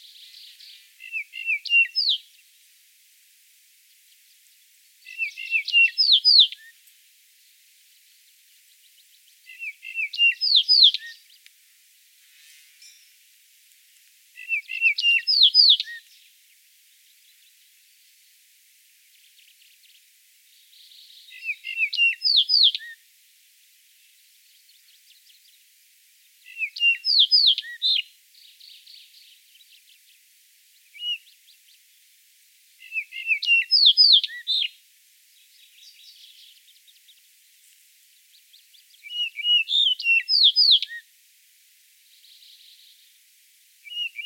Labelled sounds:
Yellow-breasted Bunting (Emberiza aureola)
- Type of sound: song